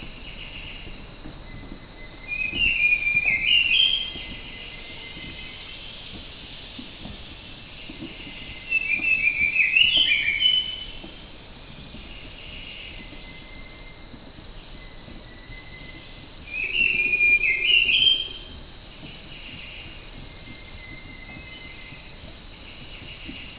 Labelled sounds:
Pale Blue Flycatcher (Cyornis unicolor)
- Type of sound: song
- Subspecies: diaoluoensis
- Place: Jianfengling Nature Reserve, Hainan Island, China
- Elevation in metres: 950
- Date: 2017-05-08 08:30